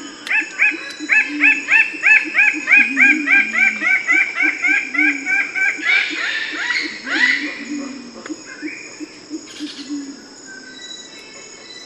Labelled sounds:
Red Bird-of-paradise (Paradisaea rubra)
- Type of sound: display